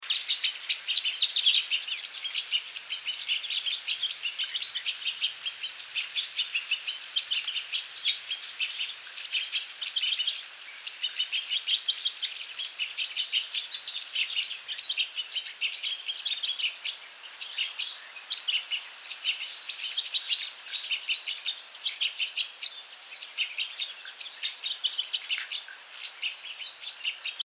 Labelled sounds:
Red Crossbill (Loxia curvirostra)
- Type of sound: subsong?
- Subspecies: balearica
- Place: Gorg Blau, Mallorca, Spain
- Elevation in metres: 750
- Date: 2019-08-09